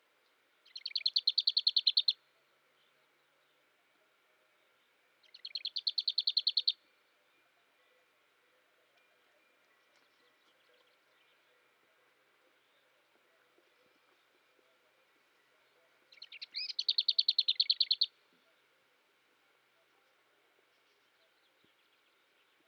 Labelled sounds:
Lesser Whitethroat (Curruca curruca)
- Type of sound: song
- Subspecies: curruca
- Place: La Giettaz, Savoie, Auvergne-Rhône-Alpes, France
- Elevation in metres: 1700
- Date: 2020-06-14 07:30